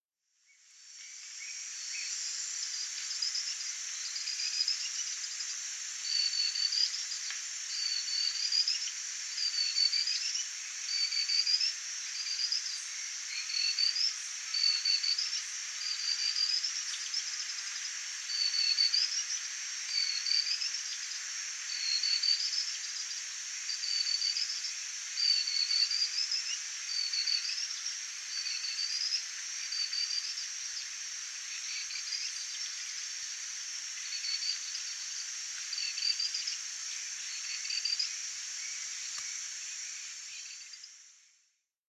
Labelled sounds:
Southern Nightingale-Wren (Microcerculus marginatus)
- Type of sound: song
- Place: Pantiacolla Lodge, Madre de Dios, Peru
- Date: 2009-07-28 11:00
- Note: ID certainty 100%. (Archiv. tape 546 side A track 10 seq. A)